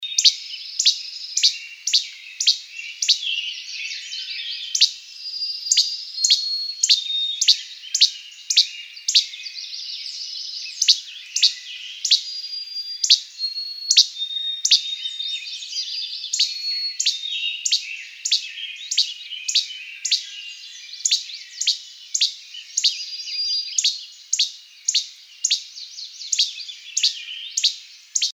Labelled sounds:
Least Flycatcher (Empidonax minimus)
- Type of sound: song
- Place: Beatton Provincial Park, British Columbia, Canada
- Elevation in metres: 700
- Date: 2014-06-18 03:27
- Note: "song at dawn" because it doesn't seem like the dawn song is different from the day song in this species; second recording of this individual No 1